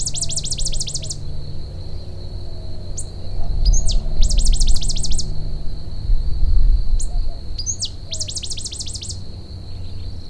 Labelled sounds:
Bridled Sparrow (Peucaea mystacalis)
- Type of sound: song
- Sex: male
- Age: adult
- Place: Tlalixtac de Cabrera, Tlalixtac de Cabrera, Oaxaca, Mexico
- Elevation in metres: 1700
- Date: 2007-05-25 07:00